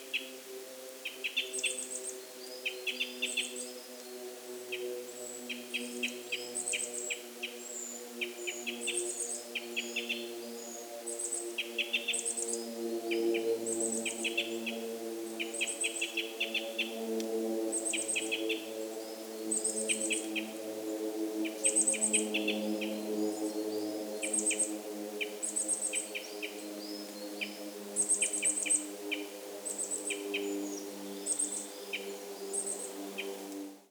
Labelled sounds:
Red Crossbill (Loxia curvirostra)
- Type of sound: call